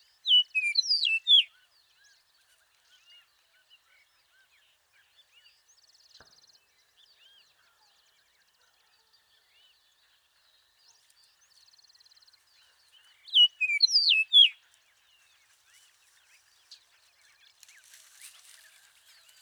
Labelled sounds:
Eastern Meadowlark (Sturnella magna)
- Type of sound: song